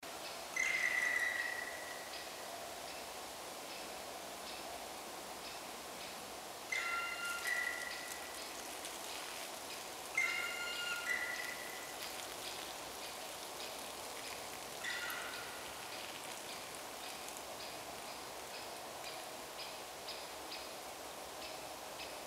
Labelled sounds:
Black Woodpecker (Dryocopus martius)
- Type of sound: call
- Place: Warszawa, Warszawa, mazowieckie, Poland
- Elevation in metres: 80
- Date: 2016-11-16 13:00
- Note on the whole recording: Strange voice